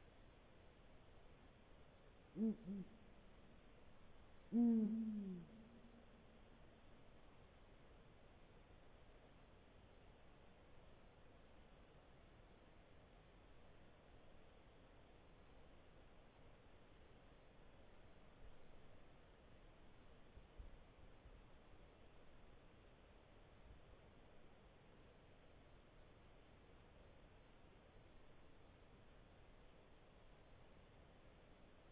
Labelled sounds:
Blakiston's Fish Owl (Bubo blakistoni)
- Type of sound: duet